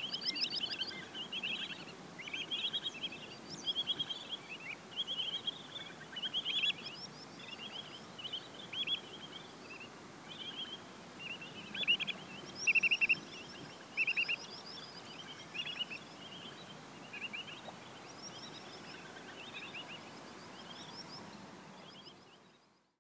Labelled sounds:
Terek Sandpiper (Xenus cinereus)